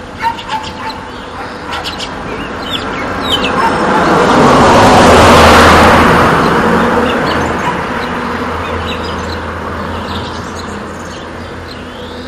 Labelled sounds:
Song Thrush (Turdus philomelos)
- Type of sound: song